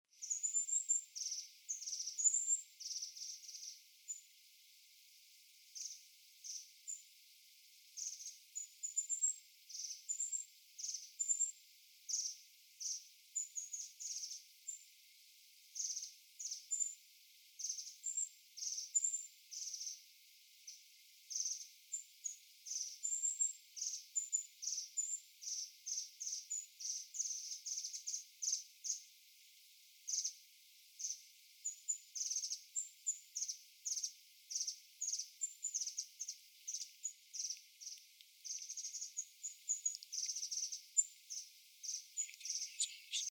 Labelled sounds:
Fire-tailed Myzornis (Myzornis pyrrhoura)
- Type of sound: call, song
- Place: Maenam Wildlife Sanctuary, Sikkim, India
- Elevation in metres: 3000
- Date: 2016-01-09 09:32
- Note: Some NR done